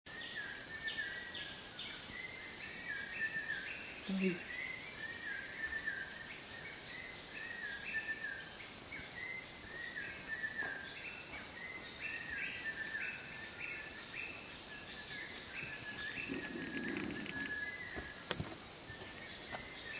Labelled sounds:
Snowy-crowned Robin-Chat (Cossypha niveicapilla)
- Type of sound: song
- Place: Kakamega County, Kenya
- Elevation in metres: 1600
- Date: 2012-01-02 06:00
- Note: Kakamega forrest morning song